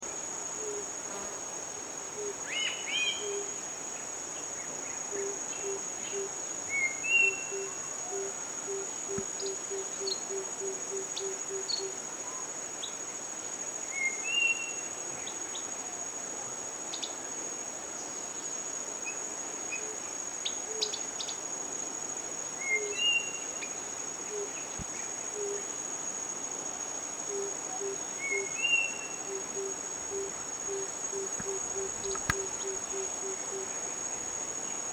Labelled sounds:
Waller's Starling (Onychognathus walleri)
- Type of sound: call
- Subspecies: elgonensis
- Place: Kericho Tea Estates, Kenya
- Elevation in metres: 2000
- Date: 2017-12-01 14:00